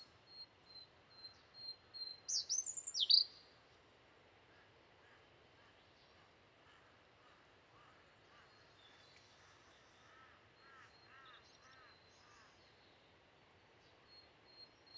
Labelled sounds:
Indian Blue Robin (Larvivora brunnea)
- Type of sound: song